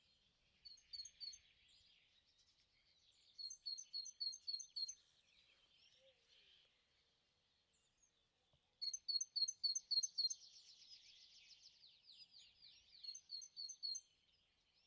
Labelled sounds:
Great Tit (Parus major)
- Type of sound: song
- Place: Arrondissement de Montbard (near Sainte-Colombe), Côte-d'Or, Bourgogne-Franche-Comté, France
- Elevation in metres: 460
- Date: 2023-05-01 07:00